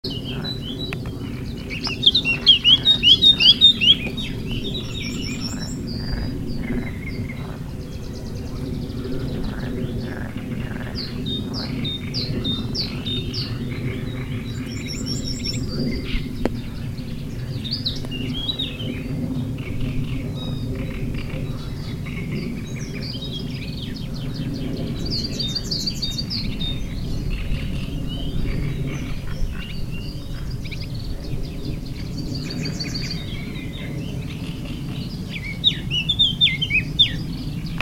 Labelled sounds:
Eurasian Blackcap (Sylvia atricapilla)
- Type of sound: song
- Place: Somogysárd, Kaposvári, Somogy County, Hungary
- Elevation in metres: 20
- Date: 2017-05-14 08:15
- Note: next to accommodation road from scrogs